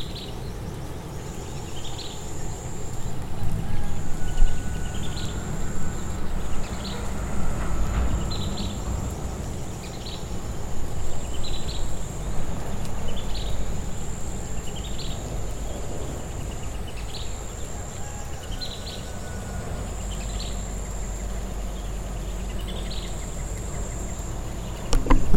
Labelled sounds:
Mouse-colored Tyrannulet (Phaeomyias murina)
- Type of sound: song